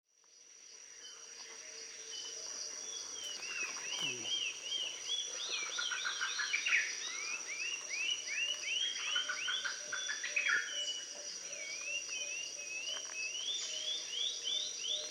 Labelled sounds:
Western Bluebill (Spermophaga haematina)
- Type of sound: song
- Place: Kakum NP, Ghana
- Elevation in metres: 140
- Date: 2017-11-06 07:06